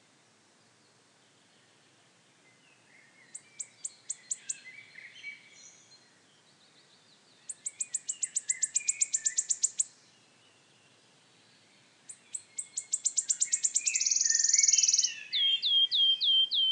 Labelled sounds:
Wood Warbler (Phylloscopus sibilatrix)
- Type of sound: song